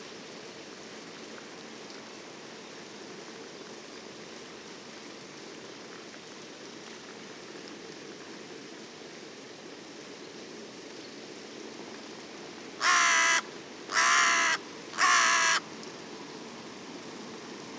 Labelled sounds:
Carrion Crow (Corvus corone)
- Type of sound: call